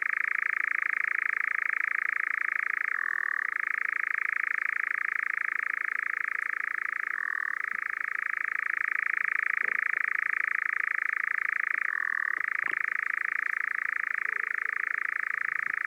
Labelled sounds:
European Nightjar (Caprimulgus europaeus)
- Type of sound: song